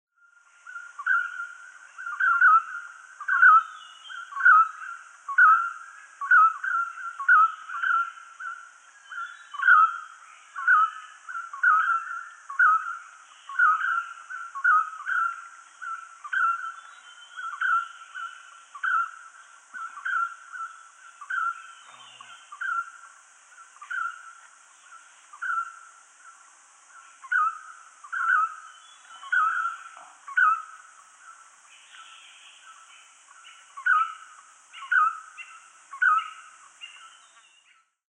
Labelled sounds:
Yellow-fronted Barbet (Psilopogon flavifrons)
- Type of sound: song
- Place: Kitulgala Kelani Forest reserve, Sri Lanka
- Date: 2016-03-20 16:00